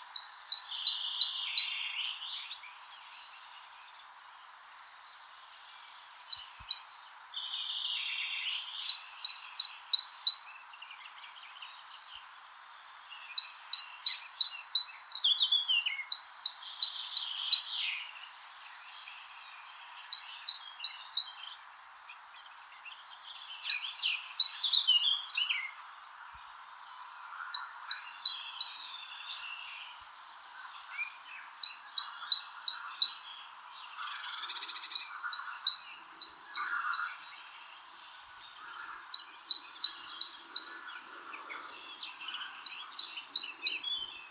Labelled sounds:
Great Tit (Parus major)
- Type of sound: song